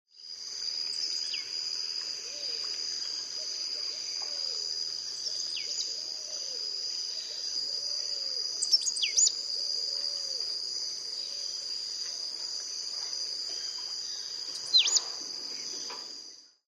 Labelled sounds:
White-lored Euphonia (Euphonia chrysopasta)